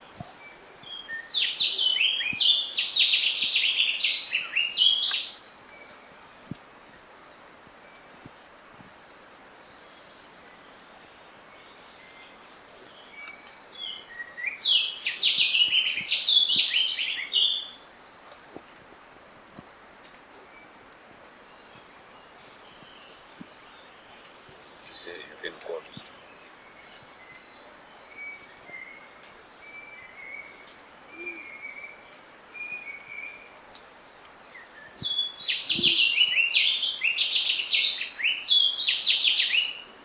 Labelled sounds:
Cream-browed White-eye (Heleia superciliaris)
- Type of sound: song
- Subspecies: superciliaris
- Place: FLores: near Puarlolo Telecom Station, Indonesia
- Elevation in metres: 950
- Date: 2014-04-22 17:10